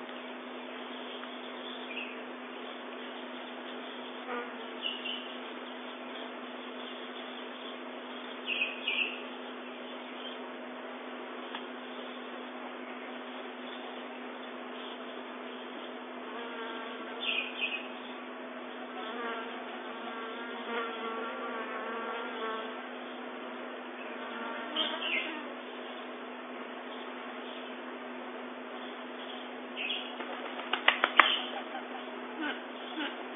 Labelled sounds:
Pink Pigeon (Nesoenas mayeri)
- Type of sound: song